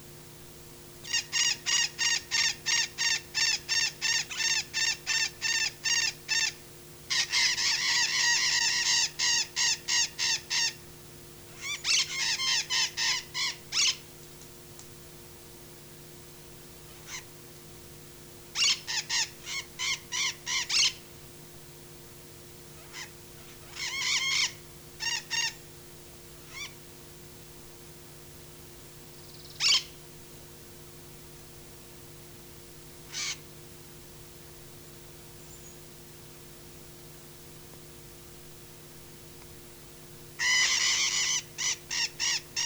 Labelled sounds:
Austral Parakeet (Enicognathus ferrugineus)
- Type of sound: call